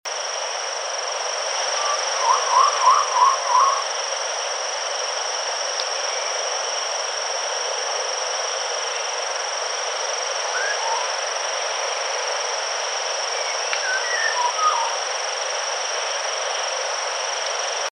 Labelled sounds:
Andaman Shama (Copsychus albiventris)
- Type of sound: song
- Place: Banyan Tree Trail, Mount Harriet, South Andaman, Andaman and Nicobar Islands, India
- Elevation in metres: 120
- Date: 2014-12-30 09:30
- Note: Low down in thick understorey